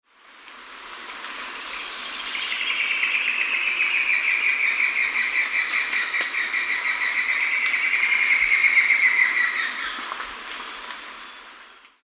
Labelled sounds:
Plain-brown Woodcreeper (Dendrocincla fuliginosa)
- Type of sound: song
- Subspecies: ridgwayi
- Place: Esmeraldas: Corriente Grande, Estero Sabalito, Río Chimbagal, Ecuador
- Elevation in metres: 100
- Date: 2001-03-13